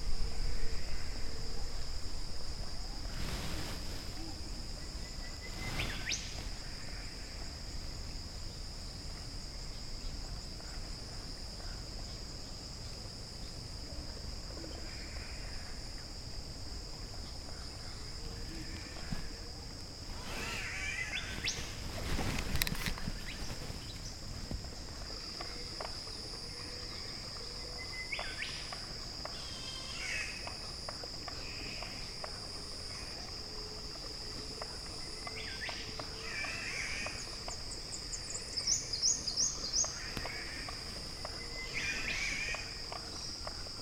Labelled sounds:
Spotted Catbird (Ailuroedus maculosus)
- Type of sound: call